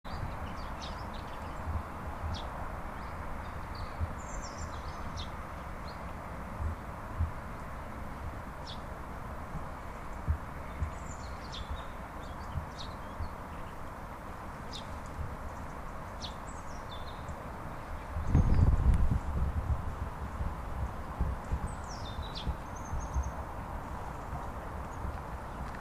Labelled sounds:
Eurasian Tree Sparrow (Passer montanus)
- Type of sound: call
- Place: parque del alamillo, sevilla, andalucía, Spain
- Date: 2014-11-10